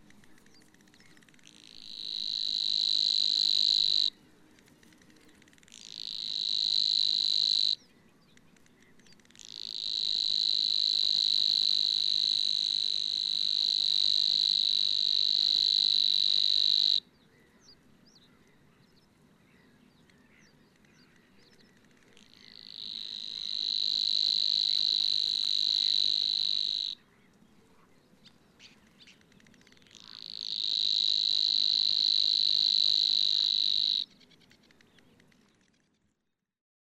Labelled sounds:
Savi's Warbler (Locustella luscinioides)
- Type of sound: song